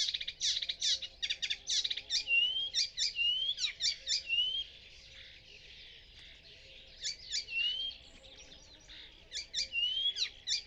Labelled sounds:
Icterine Warbler (Hippolais icterina)
- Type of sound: song